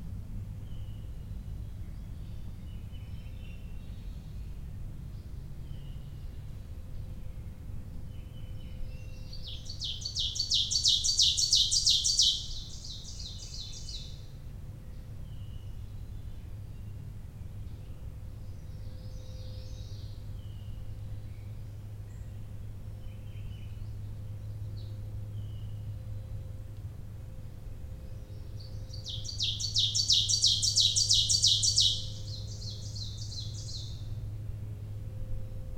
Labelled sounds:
Ovenbird (Seiurus aurocapilla)
- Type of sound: song